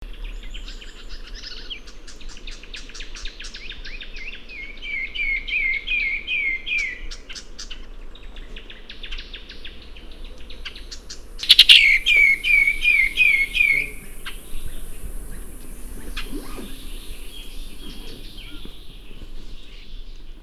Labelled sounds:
Long-billed Bernieria (Bernieria madagascariensis)
- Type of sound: song
- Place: Moramanga, Toamasina, Madagascar
- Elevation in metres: 950
- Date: 2010-11-18 10:30